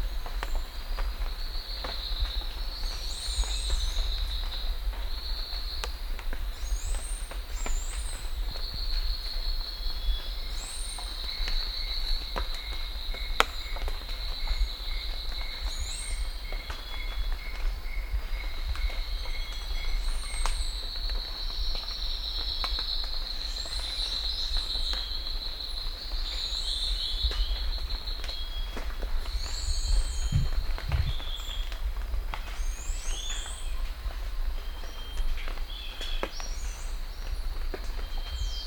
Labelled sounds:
Olive-backed Tanager (Mitrospingus oleagineus)
- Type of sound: call